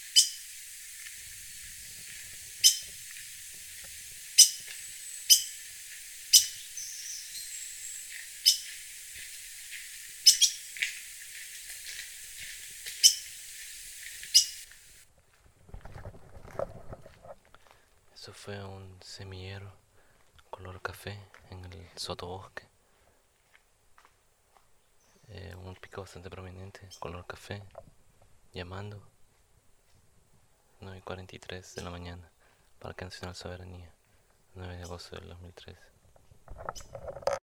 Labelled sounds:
Blue-black Grosbeak (Cyanoloxia cyanoides)
- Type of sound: call